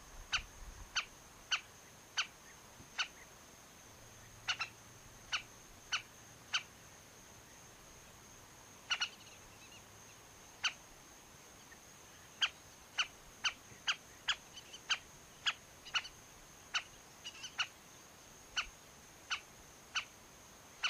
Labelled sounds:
Collared Pratincole (Glareola pratincola)
- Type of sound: alarm call